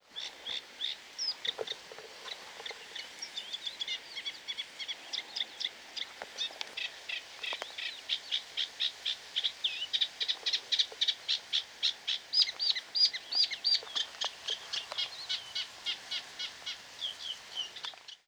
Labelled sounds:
African Reed Warbler (Acrocephalus baeticatus)
- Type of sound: call, song
- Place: Comarca Metropolitana de Sevilla (near Los Chapatales), Sevilla, Andalucía, Spain
- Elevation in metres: 0
- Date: 2023-06-16 09:30